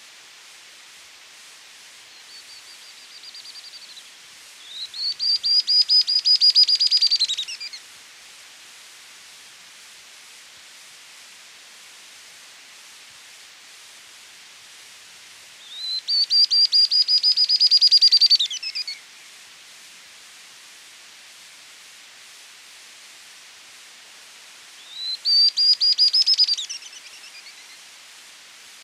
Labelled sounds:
Itatiaia Spinetail (Asthenes moreirae)
- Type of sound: song